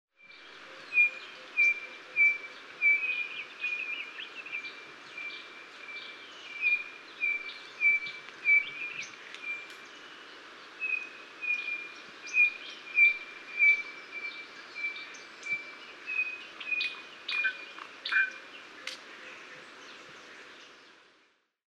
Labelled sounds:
Chinspot Batis (Batis molitor)